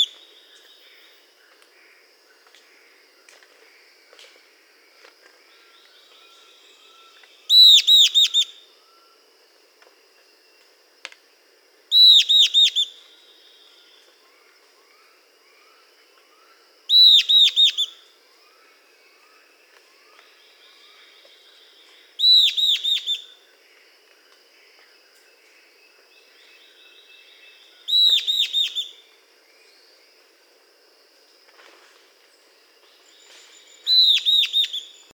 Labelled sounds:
Euler's Flycatcher (Lathrotriccus euleri)
- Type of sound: song